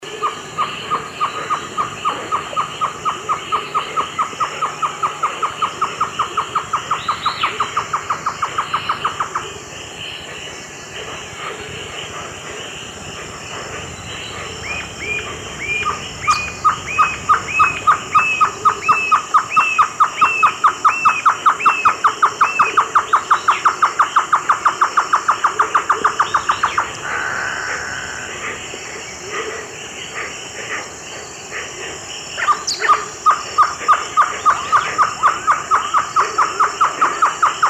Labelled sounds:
Great Antshrike (Taraba major)
- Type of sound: song
- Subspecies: melanurus
- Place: Orellana: Laguna Añangu ('Napo Wildlife Center'), s-bank Río Napo, Ecuador
- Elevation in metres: 230
- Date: 1996-01-27